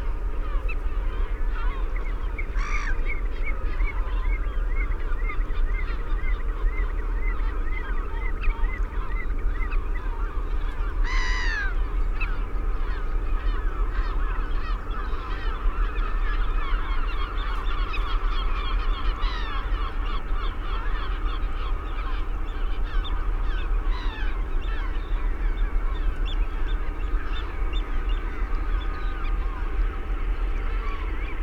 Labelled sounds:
Black-headed Gull (Chroicocephalus ridibundus)
- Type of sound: call